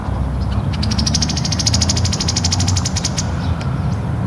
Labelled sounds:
Bronzed Cowbird (Molothrus aeneus)
- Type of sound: call
- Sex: female
- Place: Universidad Michoacana university campus, Morelia, Mexico
- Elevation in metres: 1900
- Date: 2012-06-29 13:30
- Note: Urban park. Lone female perched in a bush